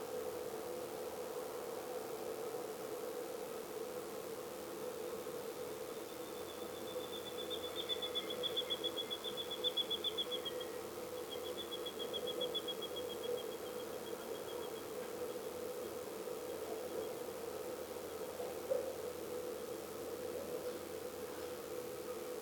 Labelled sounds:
Common Scoter (Melanitta nigra)
- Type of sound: nocturnal flight call
- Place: Great Britain (near Leeds), West Yorkshire, England, United Kingdom
- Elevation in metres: 110
- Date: 2022-07-27 00:20